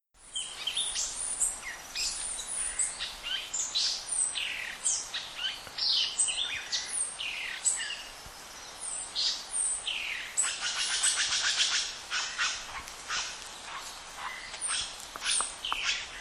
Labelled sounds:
Violaceous Euphonia (Euphonia violacea)
- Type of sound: song
- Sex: male
- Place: Ubatuba, SP. Fazenda Angelim, Brazil
- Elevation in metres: 27
- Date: 2018-07-20 12:46
- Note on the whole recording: Incrível variedade de espécies imitadas nesta gravação ! São elas : Hypoedaleus guttatus , Micrastur ruficollis , Forpus xanthopterygius, Turdus rufiventris, Ramphodon naevius, Dysithamnus stictothorax, Automolus leucophthalmus, Philydor atricapillus, Todirostrum poliocephalum, Cacicus haemorrhous, Ramphocelus bresilius, Rupornis magnirotris, Turdus flavipes, Pitangus sulphuratus (14 espécies) Há também 5 sons que não tenho certeza se são espécies ao fundo ou vozes imitadas pelo Gaturamo , a saber são : Conopophaga melanops, Iodopleura pipra (aos 02:57 tenho a impressão que é imitação do gaturamo, pelo "encaixe" entre as outras notas e pelo volume relativamente próximo ), Pyriglena leucoptera, Procnias nudicollis (alguns momentos dá a impressão que é o gaturamo quem vocaliza). Há uma espécie imitada que não consigo descobrir a id correta (acredito ser Megaceryle torquata). Era um belíssimo dia de sol, com céu aberto e poucas nuvens e temperaturas baixas de inverno